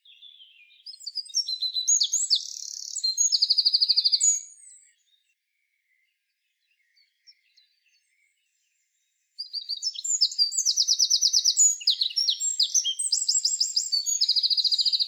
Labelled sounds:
Eurasian Wren (Troglodytes troglodytes)
- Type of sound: song